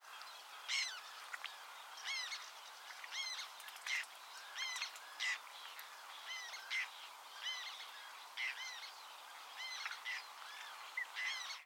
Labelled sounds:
Black Tern (Chlidonias niger)
- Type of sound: flight call
- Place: Landkreis Vorpommern-Greifswald (near Murchin), Mecklenburg-Vorpommern, Germany
- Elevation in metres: 0
- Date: 2020-07-18 07:30